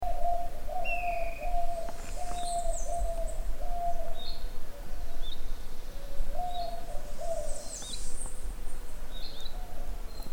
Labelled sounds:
Lesser Antillean Pewee (Contopus latirostris)
- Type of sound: call
- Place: Guánica State Forest, Guánica, Puerto Rico
- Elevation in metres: 190
- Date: 2014-03-08 08:11
- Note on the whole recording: Purring calls from unseen bird. Signal amplified several dB. Habitat is dry tropical forest